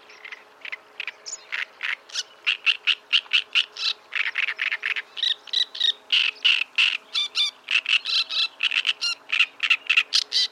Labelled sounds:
Great Reed Warbler (Acrocephalus arundinaceus)
- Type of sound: song